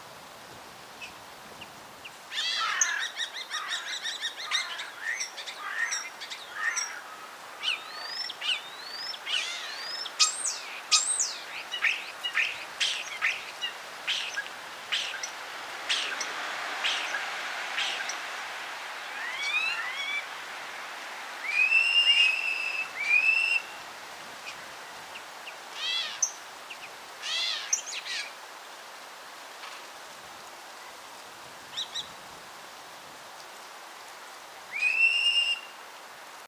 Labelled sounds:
Common Starling (Sturnus vulgaris)